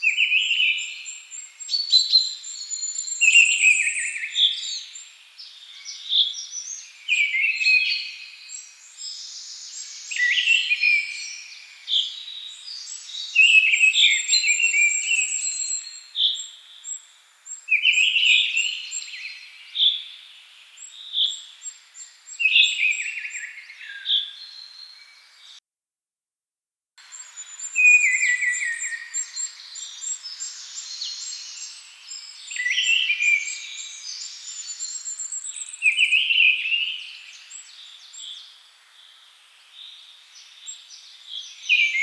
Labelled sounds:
Mistle Thrush (Turdus viscivorus)
- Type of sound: song